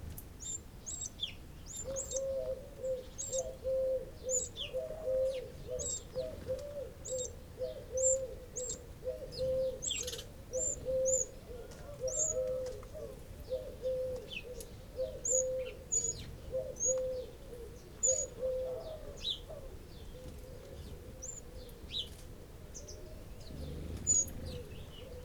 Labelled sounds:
Eurasian Wren (Troglodytes troglodytes)
- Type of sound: call